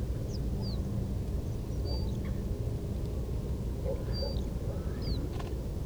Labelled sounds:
Horned Lark (Eremophila alpestris)
- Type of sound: flight call
- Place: Roz-sur-Couesnon, Ille-et-Vilaine, Brittany, France
- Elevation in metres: 0
- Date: 2022-12-09 11:24